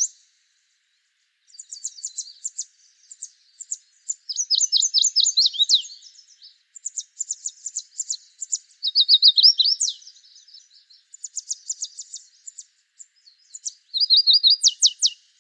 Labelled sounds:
American Yellow Warbler (Setophaga aestiva)